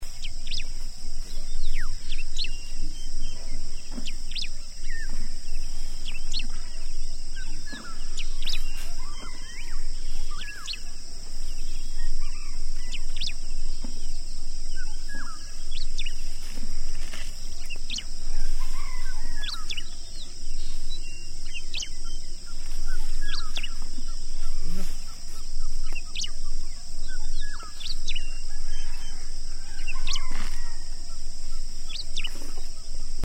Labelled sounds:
Bristled Grassbird (Schoenicola striatus)
- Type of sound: song
- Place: Kaziranga National Park, Assam near park entrance, India
- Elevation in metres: 80
- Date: 2011-04-13 06:40